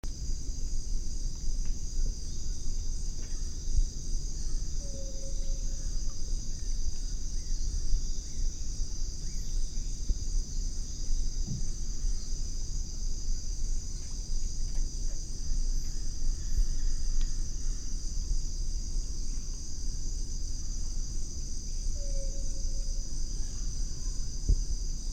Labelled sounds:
Zigzag Heron (Zebrilus undulatus)
- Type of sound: song
- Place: Porto Velho, Rondônia, Brazil
- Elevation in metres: 100
- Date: 2011-02-18 10:00